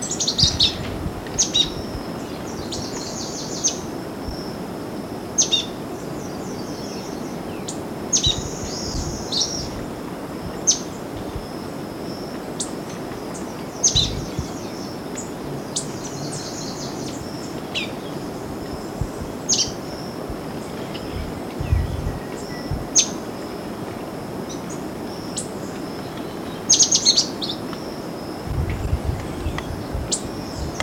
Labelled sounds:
Orange-bellied Euphonia (Euphonia xanthogaster)
- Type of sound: call